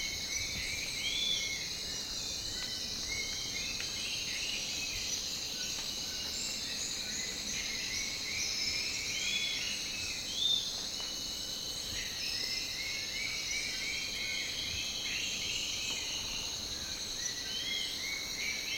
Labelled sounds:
Scaly-breasted Woodpecker (Celeus grammicus)
- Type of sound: song